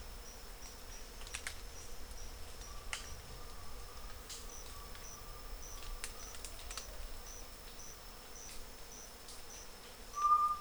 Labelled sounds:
Undulated Tinamou (Crypturellus undulatus)
- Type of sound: song